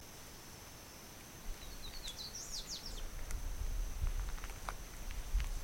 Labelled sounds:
Yellow-bellied Seedeater (Sporophila nigricollis)
- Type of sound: song
- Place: Salto Velo de Novia, Alejandría, Antioquia, Colombia
- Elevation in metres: 1600
- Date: 2015-10-31 9:59
- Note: Perched on a wire, alone